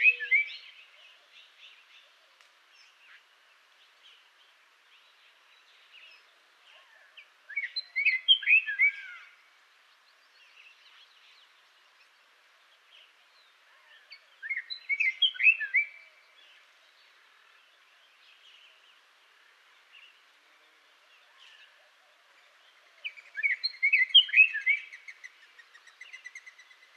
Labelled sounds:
Scott's Oriole (Icterus parisorum)
- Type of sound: song